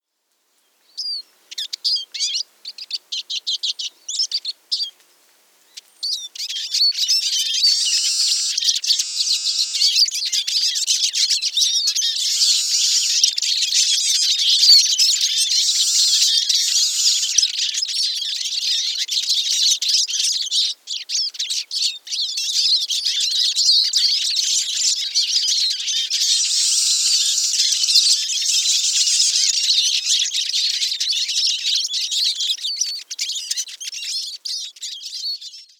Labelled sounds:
Eurasian Siskin (Spinus spinus)
- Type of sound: song
- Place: Tromsdalen, Verdal, Nord-Trøndelag, Norway
- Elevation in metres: 260
- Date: 2016-02-09 13:00